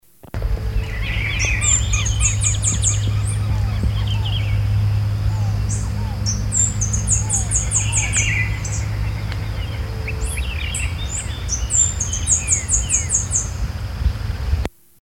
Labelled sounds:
Saffron-billed Sparrow (Arremon flavirostris)
- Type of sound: song
- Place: Córrego Fundo, Catalão, Goiás state, Brazil
- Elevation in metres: 700
- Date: 2005-09-03 07:30